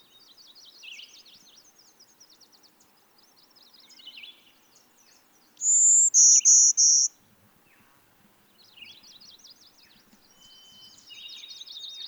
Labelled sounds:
Golden-winged Warbler (Vermivora chrysoptera)
- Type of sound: song